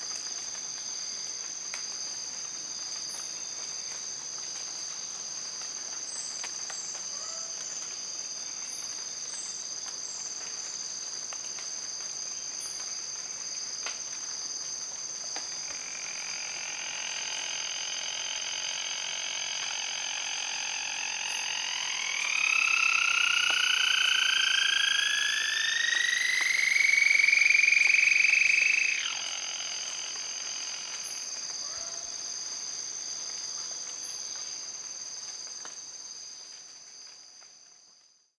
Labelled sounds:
Cinnamon-rumped Foliage-gleaner (Philydor pyrrhodes)
- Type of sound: song